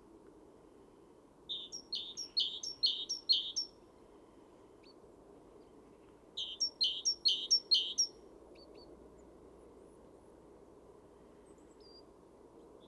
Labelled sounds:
Great Tit (Parus major)
- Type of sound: song